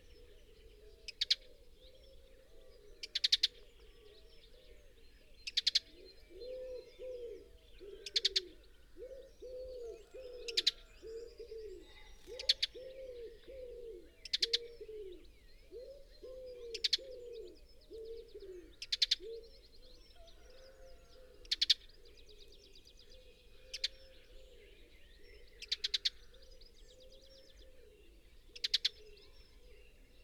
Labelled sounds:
Eurasian Tree Sparrow (Passer montanus)
- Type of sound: call